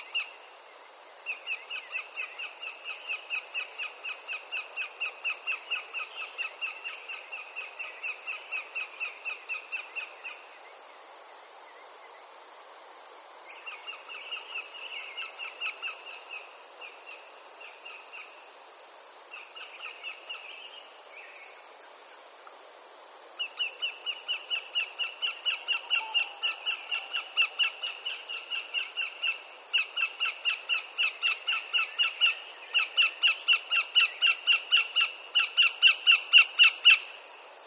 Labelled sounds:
Greater Yellowlegs (Tringa melanoleuca)
- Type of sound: call